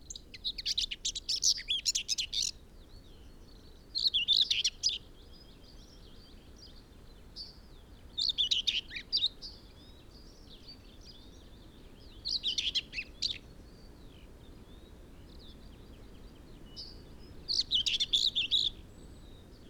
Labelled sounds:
Common Whitethroat (Curruca communis)
- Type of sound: song